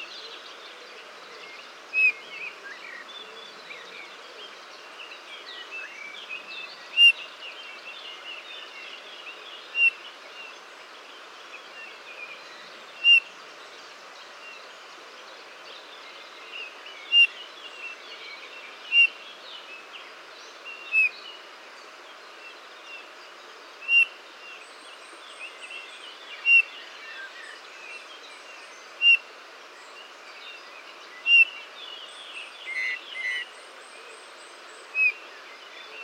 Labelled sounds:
Eurasian Bullfinch (Pyrrhula pyrrhula)
- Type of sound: song